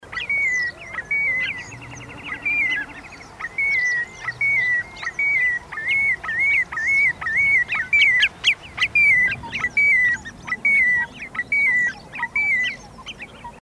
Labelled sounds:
Marsh Sandpiper (Tringa stagnatilis)
- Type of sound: call, song, series of calls
- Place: Kazakhstan Sarybay, Kazakhstan
- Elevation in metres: 88
- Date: 2011-05-10 19:52